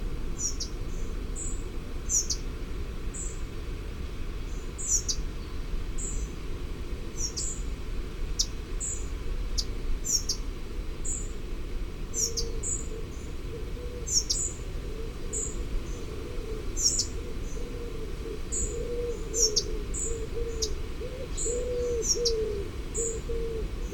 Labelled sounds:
Spotted Flycatcher (Muscicapa striata)
- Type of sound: begging call, call, flight call
- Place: Ryedale District (near West Lutton), North Yorkshire, England, United Kingdom
- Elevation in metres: 90
- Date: 2008-08-11 06:30